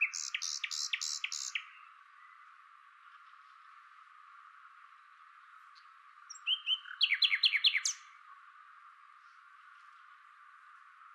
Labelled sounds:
Common Nightingale (Luscinia megarhynchos)
- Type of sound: song